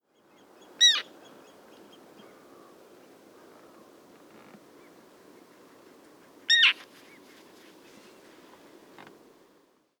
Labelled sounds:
Common Tern (Sterna hirundo)
- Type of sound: alarm call, call, flight call
- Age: adult
- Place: Skjelsviksjøen, Bindal Municipality, Nordland, Norway
- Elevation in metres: 0
- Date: 2021-06-03 19:15